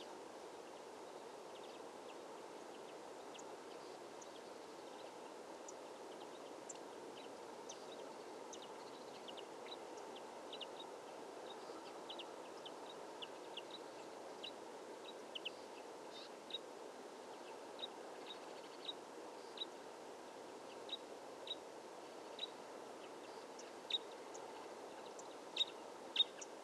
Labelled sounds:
Red Crossbill (Loxia curvirostra)